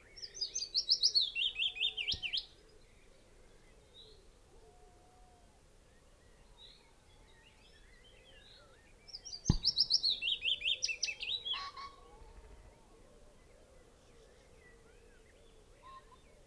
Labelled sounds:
Willow Warbler (Phylloscopus trochilus)
- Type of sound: song